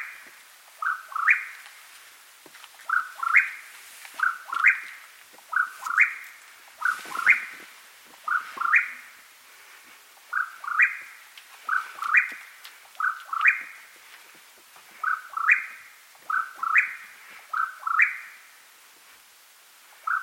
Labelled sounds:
Mexican Whip-poor-will (Antrostomus arizonae)
- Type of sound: song